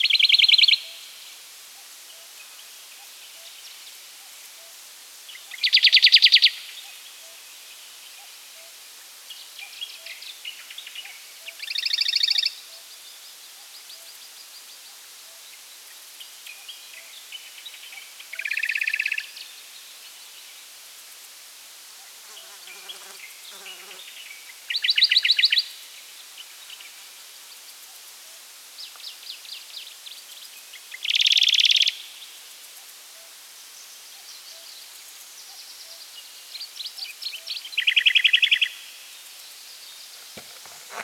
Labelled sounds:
Radde's Warbler (Phylloscopus schwarzi)
- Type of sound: song